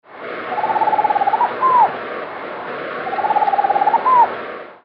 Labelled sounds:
Tropical Screech Owl (Megascops choliba)
- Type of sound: song
- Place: Quebrada La Higuerita, San Luis, Argentina